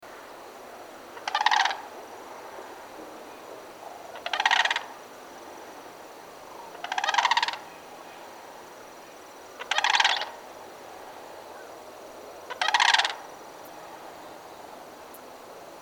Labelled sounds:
Sandhill Crane (Antigone canadensis)
- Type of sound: call
- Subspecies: tabida
- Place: Cobb Lake area, Norvell Township, Jackson County, Michigan, United States
- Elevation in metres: 300
- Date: 2016-09-25 19:30